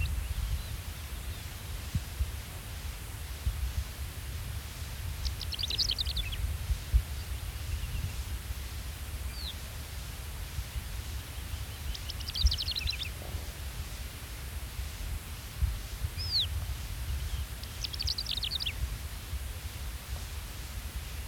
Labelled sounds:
Greater Short-toed Lark (Calandrella brachydactyla)
- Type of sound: song